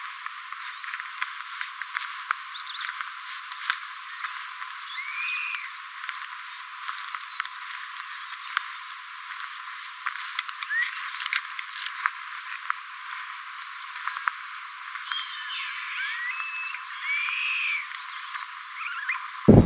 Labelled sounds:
Yellow-headed Caracara (Milvago chimachima)
- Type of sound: call